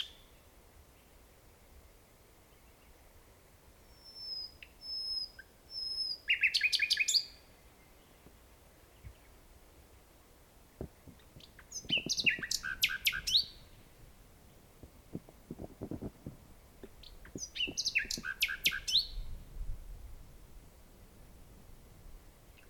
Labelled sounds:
Common Nightingale (Luscinia megarhynchos)
- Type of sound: song